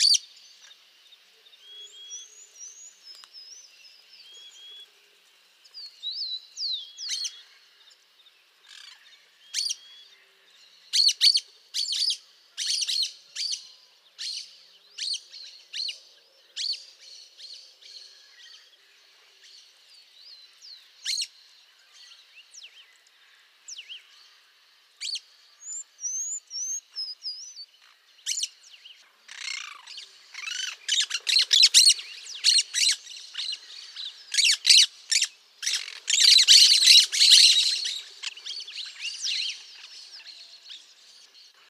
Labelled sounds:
Cliff Parakeet (Myiopsitta luchsi)
- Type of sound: call